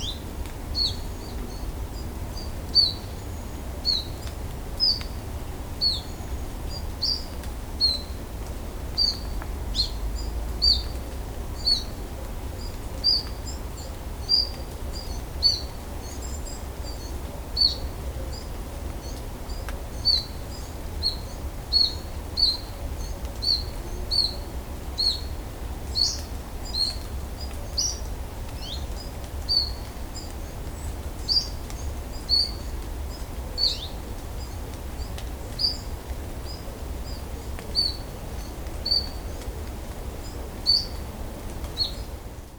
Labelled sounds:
Common Chiffchaff (Phylloscopus collybita)